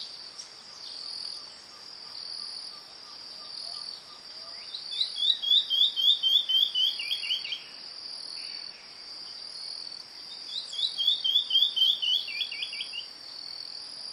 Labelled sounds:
Dusky Leaftosser (Sclerurus obscurior)